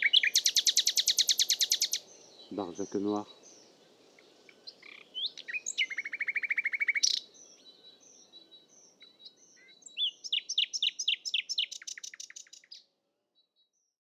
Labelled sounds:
Common Nightingale (Luscinia megarhynchos)
- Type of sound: song